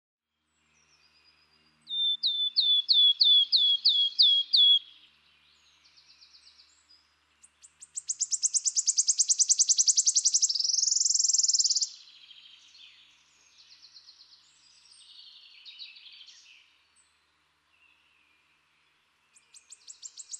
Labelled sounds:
Wood Warbler (Phylloscopus sibilatrix)
- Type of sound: song
- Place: Stoumont, Liège, Wallonie, Belgium
- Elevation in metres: 360
- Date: 2021-05-12 12:00